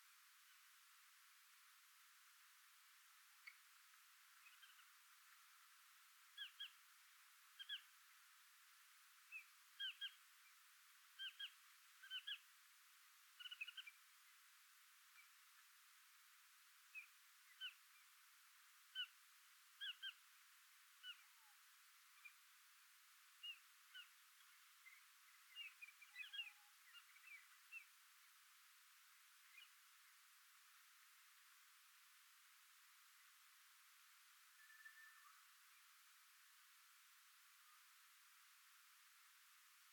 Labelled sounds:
Ruddy Turnstone (Arenaria interpres)
- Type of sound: flight call, nocturnal flight call
- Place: Great Britain (near Nafferton), East Riding of Yorkshire, England, United Kingdom
- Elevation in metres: 10
- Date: 2022-06-01 22:43
- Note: Amplified as a bit quiet and high pass filter to reduce Tawny Owls